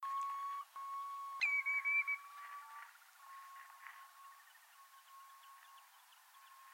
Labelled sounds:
Eurasian Whimbrel (Numenius phaeopus)
- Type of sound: song, part of song
- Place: Southern Region, Iceland
- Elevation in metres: 40
- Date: 2021-06-14 20:00